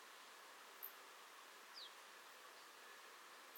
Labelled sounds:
Ortolan Bunting (Emberiza hortulana)
- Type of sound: nocturnal flight call
- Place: Coulaines, Sarthe, Pays de la Loire, France
- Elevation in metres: 50
- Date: 2021-09-15 22:30